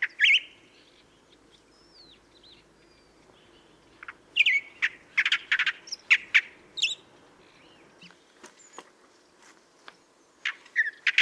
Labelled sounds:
Chilean Mockingbird (Mimus thenca)
- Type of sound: song